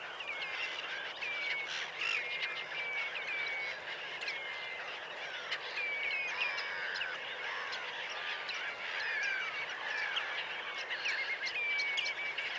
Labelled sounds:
Common Redshank (Tringa totanus)
- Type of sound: call